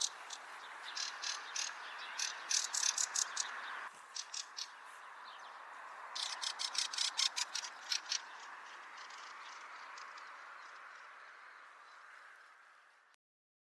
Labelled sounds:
Fieldfare (Turdus pilaris)
- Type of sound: call